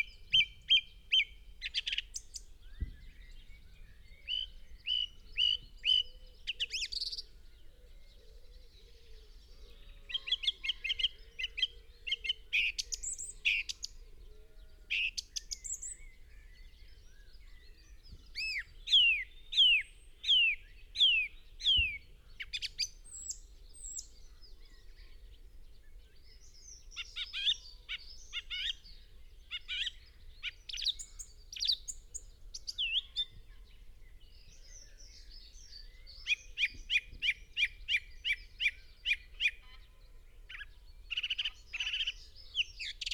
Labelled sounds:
Song Thrush (Turdus philomelos)
- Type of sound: song